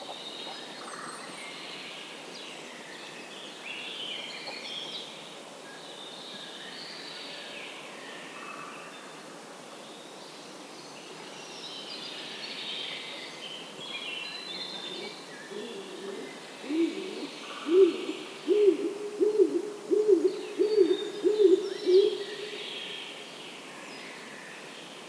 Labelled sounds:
Stock Dove (Columba oenas)
- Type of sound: song